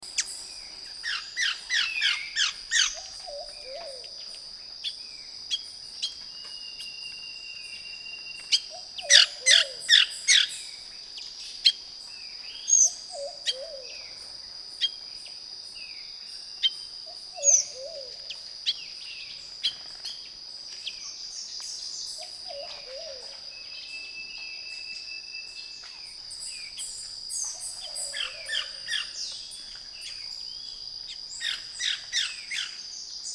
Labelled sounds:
Olive Tanager (Chlorothraupis frenata)
- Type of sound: call
- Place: Rio Bigal Biological Reserve, Orellana, Ecuador
- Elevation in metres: 950
- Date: 2013-01-10 07:00
- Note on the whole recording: natural vocalization; calls from a single bird moving with a large mid-story flock in tall primary foothill forest